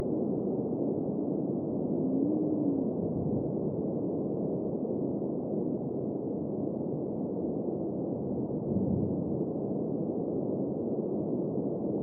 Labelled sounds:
Pacific Imperial Pigeon (Ducula pacifica)
- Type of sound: call
- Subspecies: pacifica
- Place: Ilvualam gardens, Vanuatu
- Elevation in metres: 55
- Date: 2020-12-17 05:23